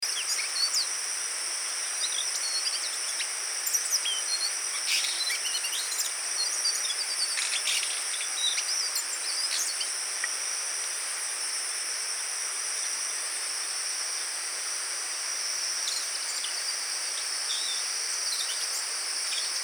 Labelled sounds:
Little Pied Flycatcher (Ficedula westermanni)
- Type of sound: song
- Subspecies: hasselti
- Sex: male
- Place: Java; Cibodas, above the waterfall, Indonesia
- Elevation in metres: 1380
- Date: 2012-11-07 10:02
- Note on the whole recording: The song is very quiet (much quieter than typical call notes of this species) and only discernible from a short distance. Same male as XC166506